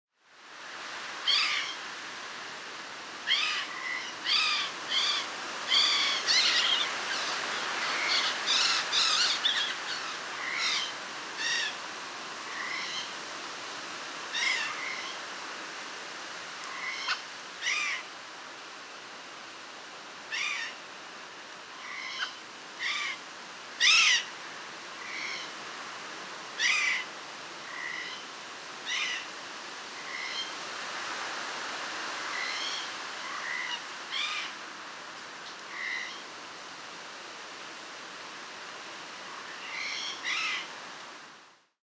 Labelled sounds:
Lidth's Jay (Garrulus lidthi)
- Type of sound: call
- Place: Amami National forest, north part of Amami, Japan
- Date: 2015-05-30 13:00